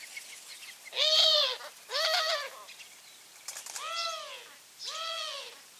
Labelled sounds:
Eurasian Collared Dove (Streptopelia decaocto)
- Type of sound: call
- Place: Province de Boulemane, Fès-Meknès, Morocco
- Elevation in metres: 950
- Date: 2020-04-04 12:15